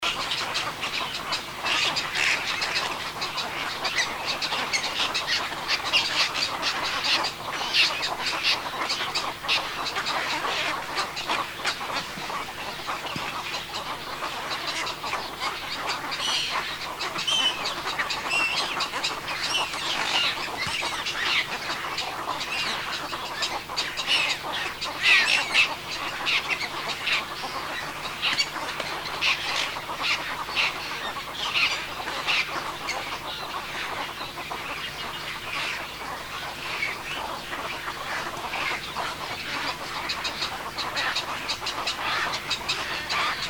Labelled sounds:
Western Cattle Egret (Bubulcus ibis)
- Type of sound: call
- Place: Triaize, 2 km NW on Chasnais road, France
- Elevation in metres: 1
- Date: 2011-07-21 19:45